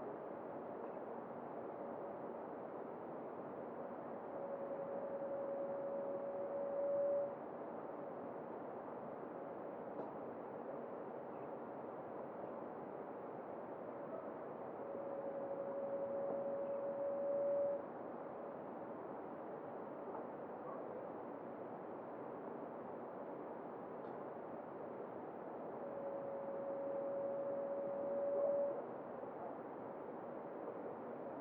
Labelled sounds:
Buff-spotted Flufftail (Sarothrura elegans)
- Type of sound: call